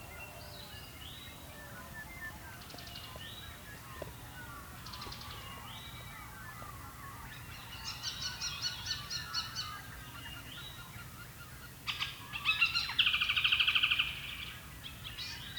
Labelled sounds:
Purple-gaped Honeyeater (Lichenostomus cratitius)